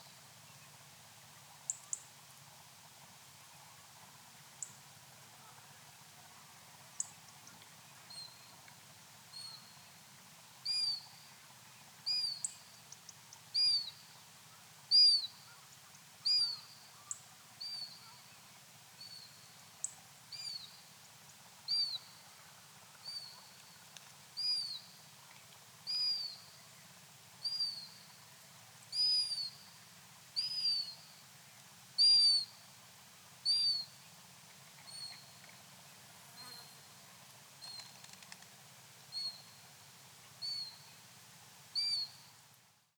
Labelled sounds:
Western Marsh Harrier (Circus aeruginosus)
- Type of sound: call